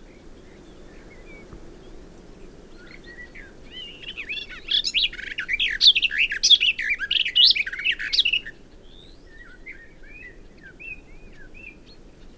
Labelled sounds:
Garden Warbler (Sylvia borin)
- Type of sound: song